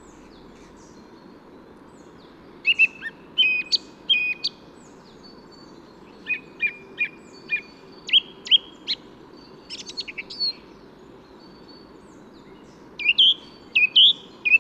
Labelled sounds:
Song Thrush (Turdus philomelos)
- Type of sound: song